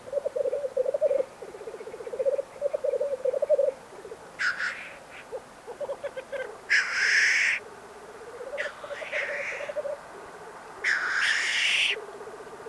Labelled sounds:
Black Grouse (Lyrurus tetrix)